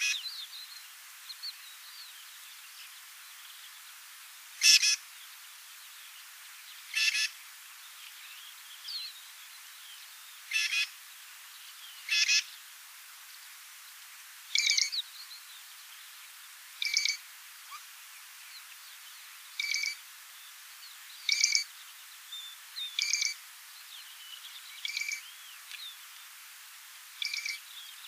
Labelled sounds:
Steppe Grey Shrike (Lanius pallidirostris)
- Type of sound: call